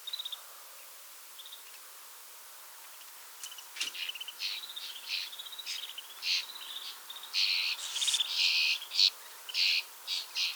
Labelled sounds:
Snow Bunting (Plectrophenax nivalis)